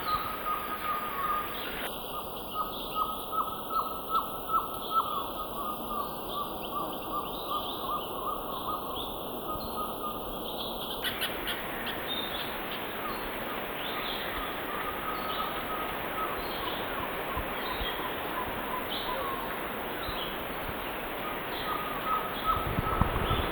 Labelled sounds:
Bar-tailed Trogon (Apaloderma vittatum)
- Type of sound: song